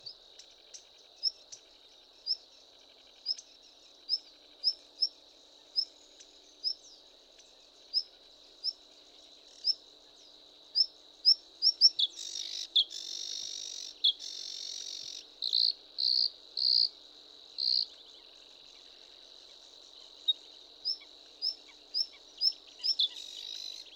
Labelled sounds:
Bluethroat (Luscinia svecica)
- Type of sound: imitation, song
- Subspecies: namnetum
- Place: Observatoire de la Réserve Naturelle de l'Estuaire de la Seine (near Gonfreville-l'Orcher), Seine-Maritime, Normandie, France
- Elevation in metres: 10
- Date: 2022-04-26 06:20